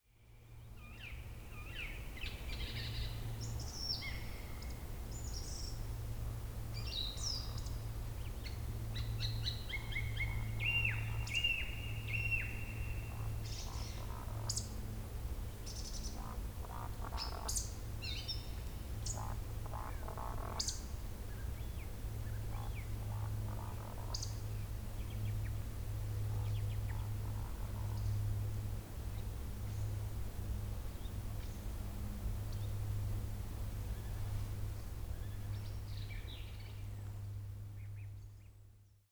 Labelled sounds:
Eurasian Woodcock (Scolopax rusticola)
- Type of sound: song
- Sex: male
- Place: Naturpark Stromberg-Heuchelberg, Baden-Württemberg, Germany
- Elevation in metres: 300
- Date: 2019-06-13 22:20
- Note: Cut 10 of 12. Mixed forest. Sunset 21:28. No clouds, no wind. Beobachtungspunkt 20175-2. Woodcock (Scolopax rusticola) monitoring 2019